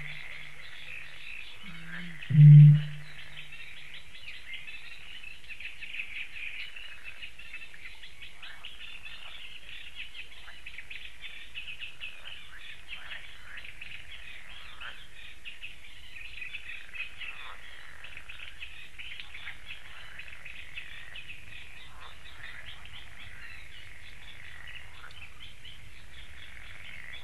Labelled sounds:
Eurasian Bittern (Botaurus stellaris)
- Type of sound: song